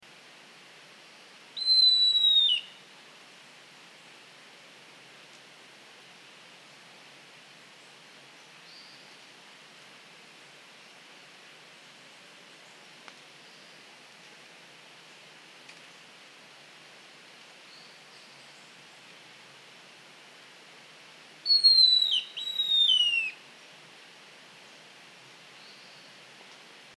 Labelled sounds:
Spot-backed Antshrike (Hypoedaleus guttatus)
- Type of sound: call
- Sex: male
- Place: Reserva Ecológica dos Petroleiros, Tinguá, Nova Iguaçu, RJ, Brazil
- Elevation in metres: 160
- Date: 2016-05-04 16:30
- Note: Spontaneous call. Reserva Ecologica dos Petroleiros